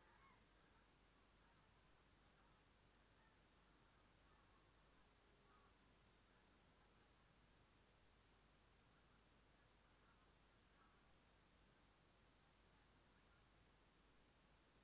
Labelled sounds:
Pink-footed Goose (Anser brachyrhynchus)
- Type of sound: nocturnal flight call